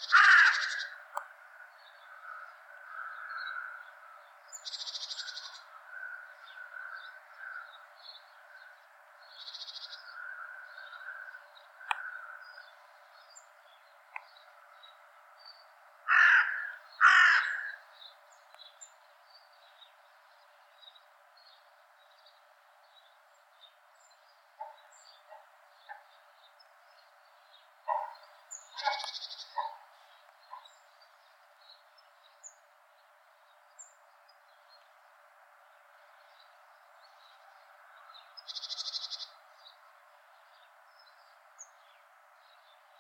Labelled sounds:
Carrion Crow (Corvus corone)
- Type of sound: call